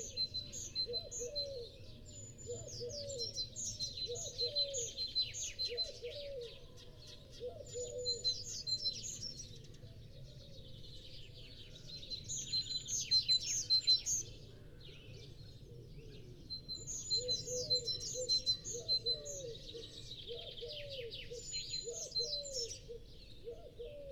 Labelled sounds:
Great Tit (Parus major)
- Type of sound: song